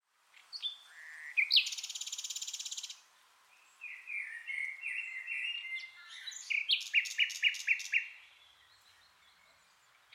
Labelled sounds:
Common Nightingale (Luscinia megarhynchos)
- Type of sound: song
- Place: South Park (near Głogów), Dolnośląskie Voivodeship, Poland
- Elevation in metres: 110
- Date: 2023-05-14 11:20